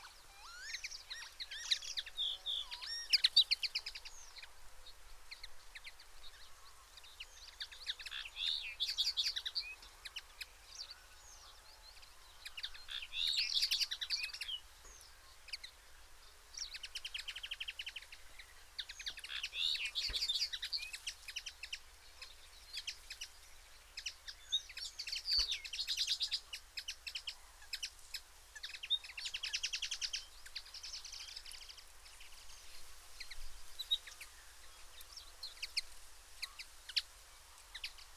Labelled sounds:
Common Linnet (Linaria cannabina)
- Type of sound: song